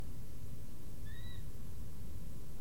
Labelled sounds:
Little Grebe (Tachybaptus ruficollis)
- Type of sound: flight call, nocturnal flight call
- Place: Great Britain (near Hunmanby), North Yorkshire, England, United Kingdom
- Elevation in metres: 60
- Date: 2020-04-05 23:45